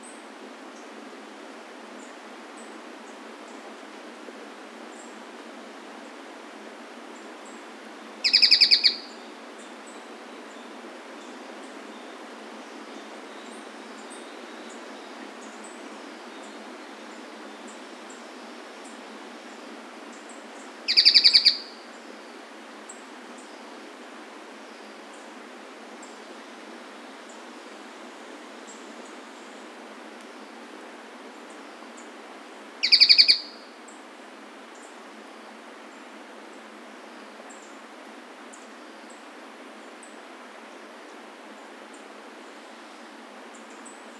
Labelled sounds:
Silvery-fronted Tapaculo (Scytalopus argentifrons)
- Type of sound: alarm call